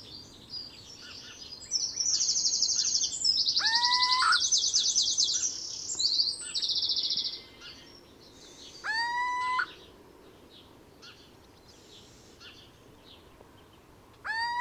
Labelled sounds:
Little Owl (Athene noctua)